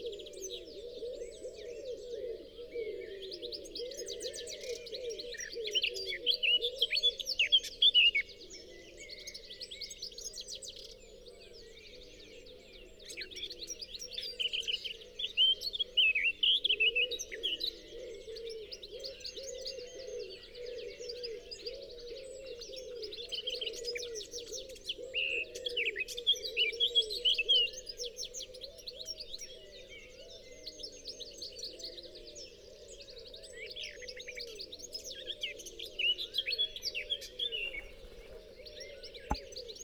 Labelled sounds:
Eurasian Blackcap (Sylvia atricapilla)
- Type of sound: song